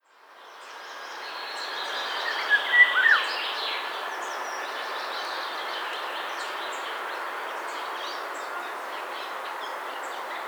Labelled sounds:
Eurasian Golden Oriole (Oriolus oriolus)
- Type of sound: call, song, subsong
- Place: Annala, Vanhakaupunki, Helsinki, Uusimaa, Finland
- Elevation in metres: 20
- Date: 2020-06-15 20:00
- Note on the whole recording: Same bird as XC569341 and XC587492. Clearer subsong on this part of the song. A 2nd cy bird